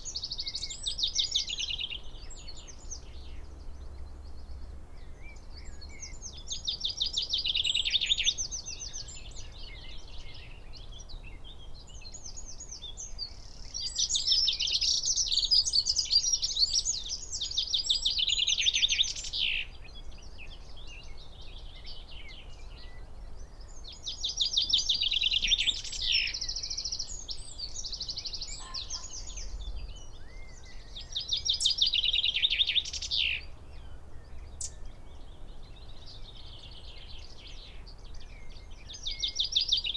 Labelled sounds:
Common Chaffinch (Fringilla coelebs)
- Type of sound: song